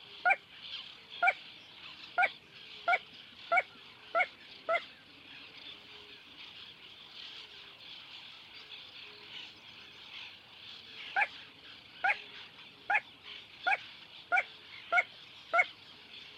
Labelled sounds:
Little Crake (Zapornia parva)
- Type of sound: call